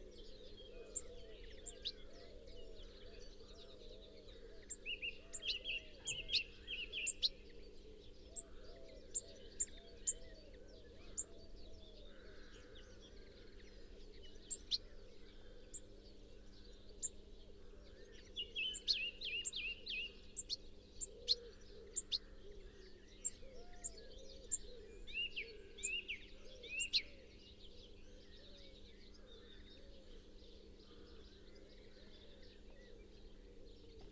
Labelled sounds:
European Goldfinch (Carduelis carduelis)